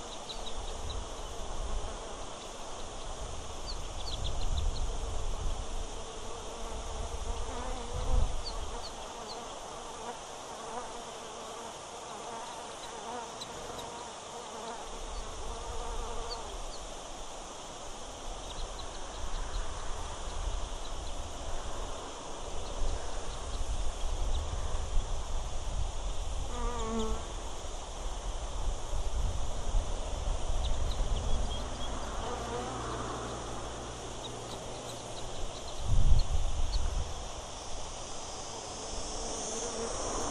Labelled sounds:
Red Crossbill (Loxia curvirostra)